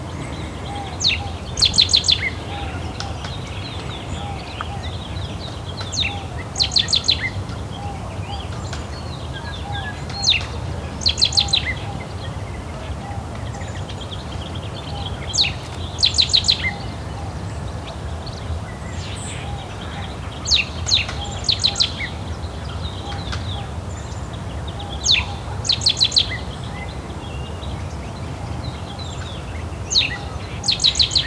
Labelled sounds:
Rusty Sparrow (Aimophila rufescens)
- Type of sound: song
- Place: Parque Estatal Cerro Punhuato, Mexico
- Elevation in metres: 2200
- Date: 2012-04-11 10:30